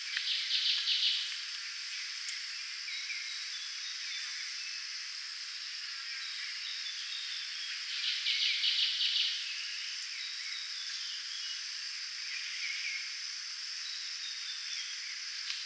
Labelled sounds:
Evergreen Forest Warbler (Bradypterus lopezi)
- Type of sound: song
- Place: Vikongwa camp and general area, Ndundulu, Udzungwa Mts, Tanzania
- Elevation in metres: 1385
- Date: 2018-11-02 09:10
- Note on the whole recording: Volume increase and high pass filter applied using Audacity. Another type of song - more rhytmic